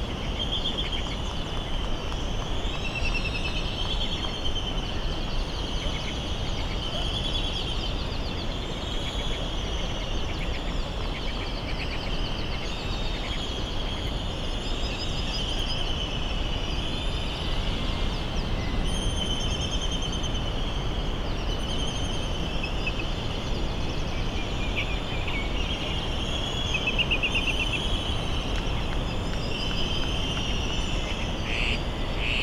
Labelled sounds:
Laysan Duck (Anas laysanensis)
- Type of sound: call